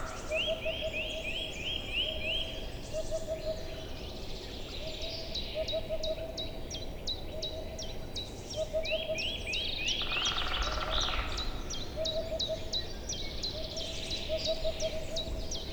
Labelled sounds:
Eurasian Hoopoe (Upupa epops)